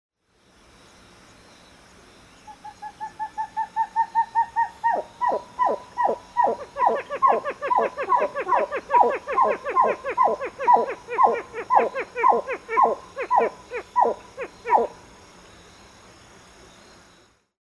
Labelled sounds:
Pied-billed Grebe (Podilymbus podiceps)
- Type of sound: call, song
- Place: Otay Lakes, San Diego Co., California, United States
- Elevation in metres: 140
- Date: 2020-07-12 07:00